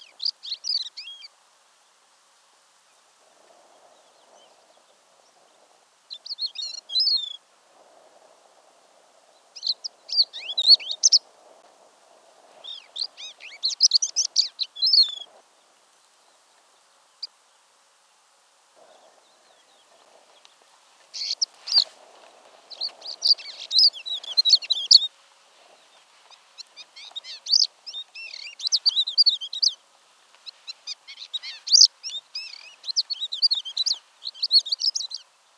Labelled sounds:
Thekla's Lark (Galerida theklae)